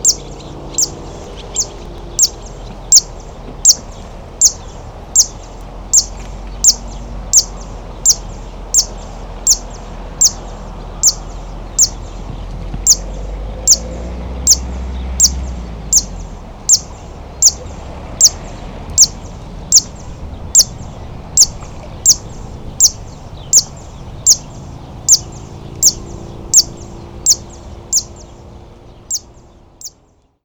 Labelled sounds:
Zitting Cisticola (Cisticola juncidis)
- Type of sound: song